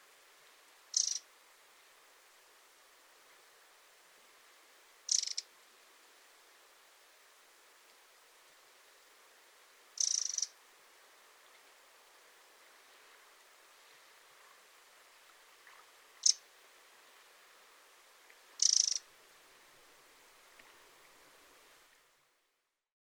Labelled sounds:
Eurasian Wren (Troglodytes troglodytes)
- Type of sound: call